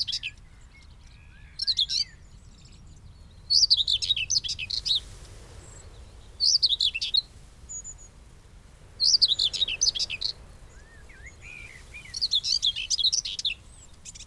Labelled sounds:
Common Whitethroat (Curruca communis)
- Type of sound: song